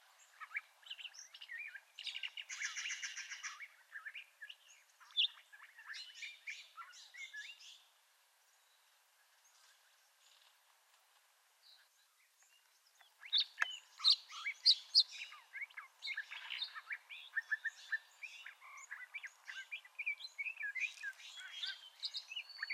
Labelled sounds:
Curve-billed Thrasher (Toxostoma curvirostre)